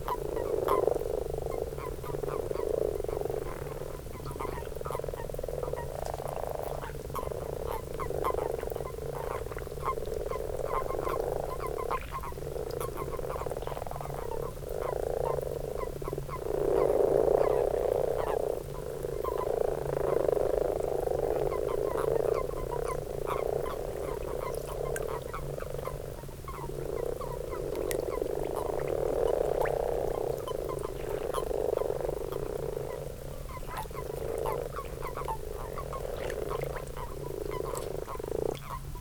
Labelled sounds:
Common Frog (Rana temporaria)
- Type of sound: advertisement call